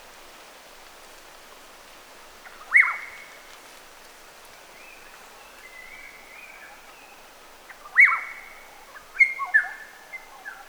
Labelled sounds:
Black-headed Oriole (Oriolus larvatus)